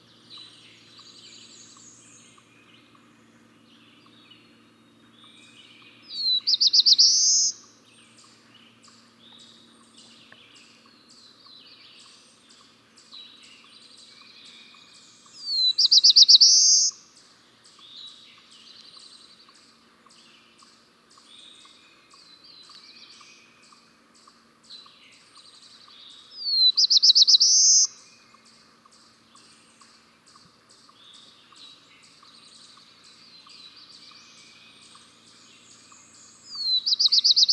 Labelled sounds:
Black-throated Blue Warbler (Setophaga caerulescens)
- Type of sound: song